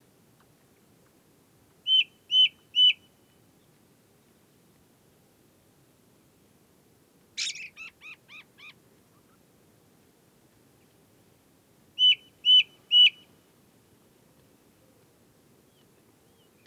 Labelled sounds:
Ring Ouzel (Turdus torquatus)
- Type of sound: song
- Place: Burbage, South Yorkshire, England, United Kingdom
- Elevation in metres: 420
- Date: 1991-04-28 06:00